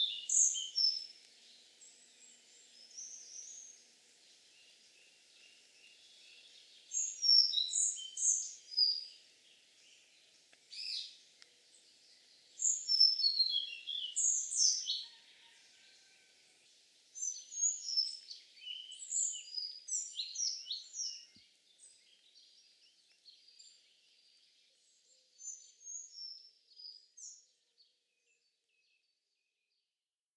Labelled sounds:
Collared Flycatcher (Ficedula albicollis)
- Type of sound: song